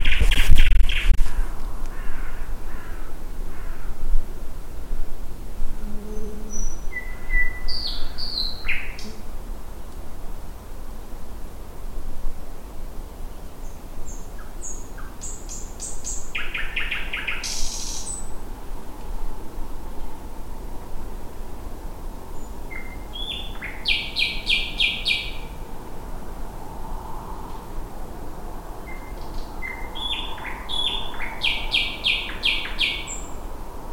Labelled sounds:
Thrush Nightingale (Luscinia luscinia)
- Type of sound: song
- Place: Umeå, Umeå, Västerbottens län, Sweden
- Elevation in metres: 10
- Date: 2019-06-02 00:00